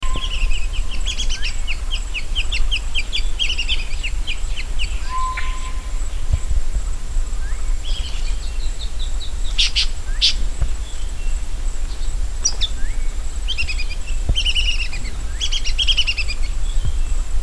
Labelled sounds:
Red-backed Mousebird (Colius castanotus)
- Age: adult
- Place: Benguela (near Civite), Benguela, Benguela, Angola
- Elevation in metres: 550
- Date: 2021-09-08 07:50